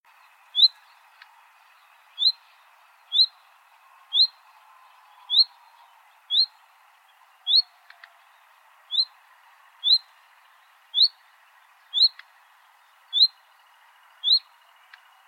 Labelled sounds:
Common Nightingale (Luscinia megarhynchos)
- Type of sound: call
- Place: Ried bei Kerzers, See, Fribourg, Switzerland
- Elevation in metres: 440
- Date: 2017-07-06 05:30